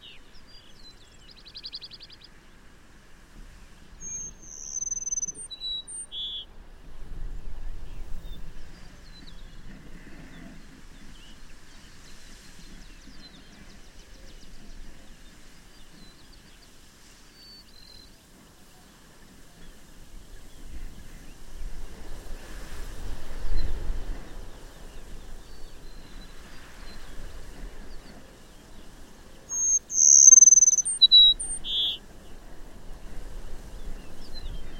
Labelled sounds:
Cassin's Sparrow (Peucaea cassinii)
- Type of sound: song